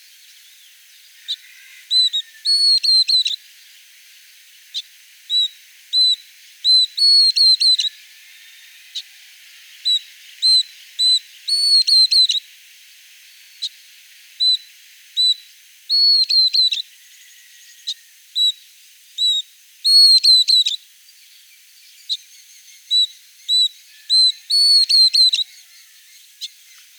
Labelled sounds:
Northern Beardless Tyrannulet (Camptostoma imberbe)
- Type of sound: song
- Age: adult
- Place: Topolobampo, Ahome, Sinaloa, Mexico
- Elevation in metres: 40
- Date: 2020-06-11 07:30